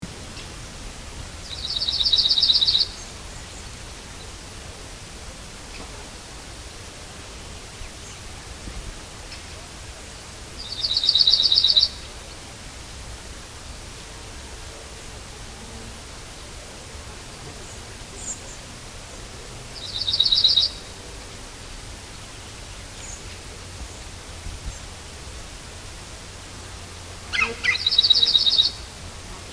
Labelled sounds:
Cirl Bunting (Emberiza cirlus)
- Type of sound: song
- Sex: male
- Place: Kozi moghili, Strelcha, Pazardzhik Province, Bulgaria
- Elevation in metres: 650
- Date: 2015-06-28 19:19